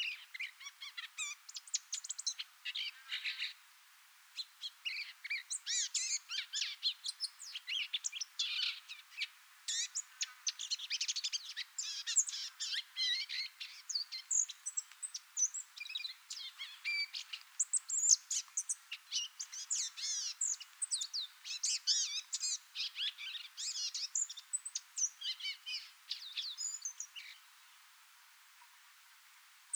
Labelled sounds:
Blue-grey Gnatcatcher (Polioptila caerulea)